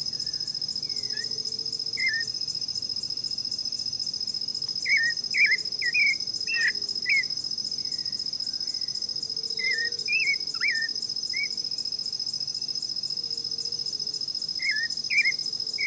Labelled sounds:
Pale-breasted Thrush (Turdus leucomelas)
- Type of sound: dawn song